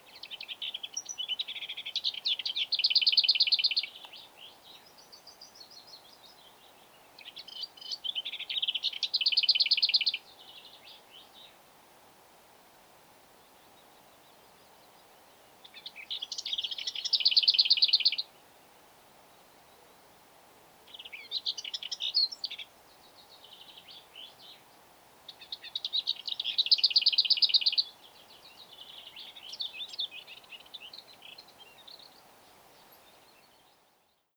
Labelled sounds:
Lesser Whitethroat (Curruca curruca)